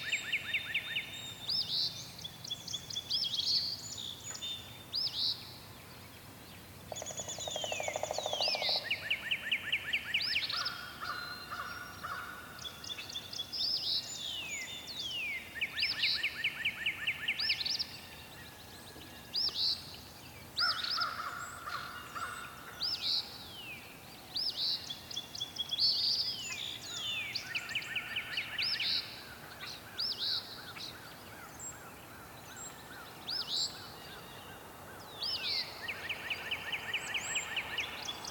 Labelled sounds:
Eastern Phoebe (Sayornis phoebe)
- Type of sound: song